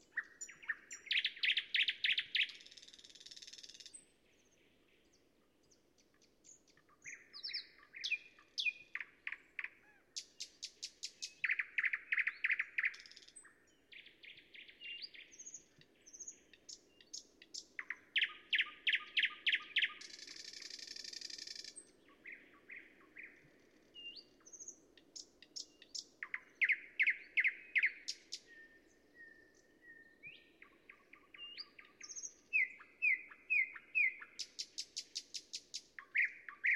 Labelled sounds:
Thrush Nightingale (Luscinia luscinia)
- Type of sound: Song